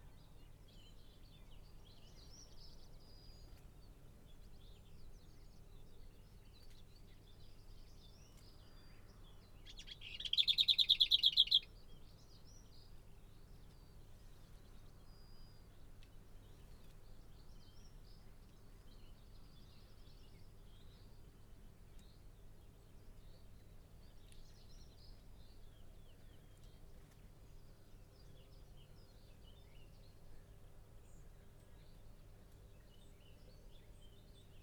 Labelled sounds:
Lesser Whitethroat (Curruca curruca)